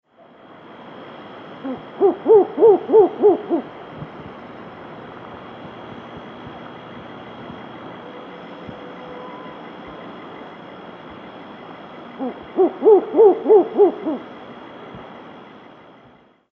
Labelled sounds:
Mottled Owl (Strix virgata)
- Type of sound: song
- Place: PN Ybyturuzu, Central, Paraguay
- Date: 2000-08-24